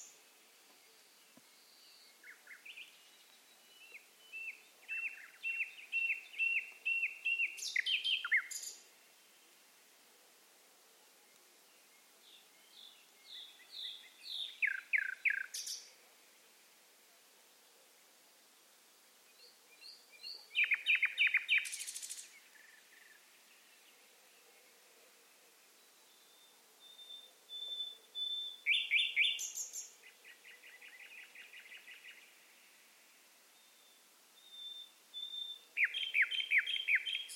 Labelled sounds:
Common Nightingale (Luscinia megarhynchos)
- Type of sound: song